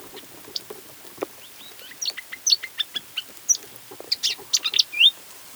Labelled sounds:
Marsh Warbler (Acrocephalus palustris)
- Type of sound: song, subsong, shy song
- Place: Kandiküla, Tartu City, Tartu maakond, Estonia
- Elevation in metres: 60
- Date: 2020-07-05 05:00